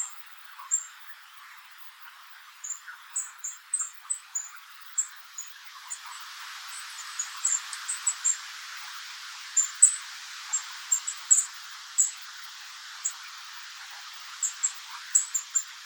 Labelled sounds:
Long-tailed Tit (Aegithalos caudatus)
- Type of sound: call